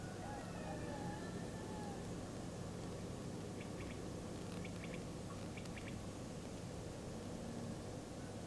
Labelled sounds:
Common Quail (Coturnix coturnix)
- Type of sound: nocturnal flight call
- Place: Moeskroen, Henegouwen, Waals Gewest, Belgium
- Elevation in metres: 30
- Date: 2020-06-17 02:40